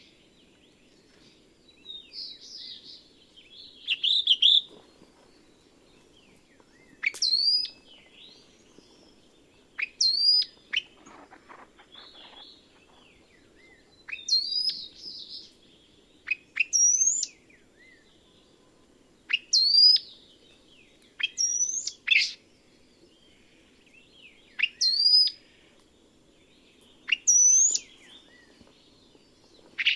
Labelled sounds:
Firethroat (Calliope pectardens)
- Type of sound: song